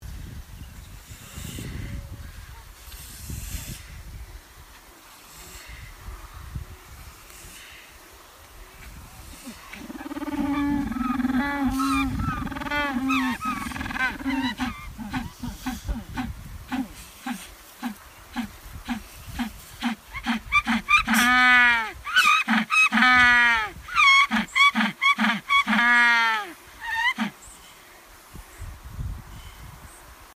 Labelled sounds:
Magellanic Penguin (Spheniscus magellanicus)
- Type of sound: call
- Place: Pinguinera, Florentino Ameghino, Chubut, Argentina
- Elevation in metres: 10
- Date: 2018-02-03 06:30
- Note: Heavy breathing/hissing, then typical donkey-like calls from a bird hiding in tall grass about 10ft away. From a breeding colony of close to 1000 birds